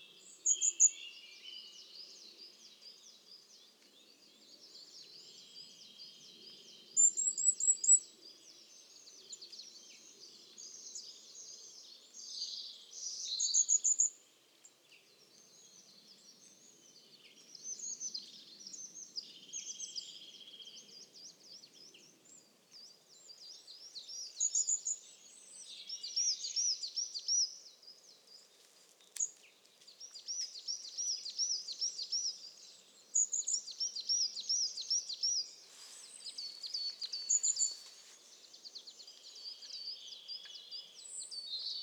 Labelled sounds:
Common Firecrest (Regulus ignicapilla)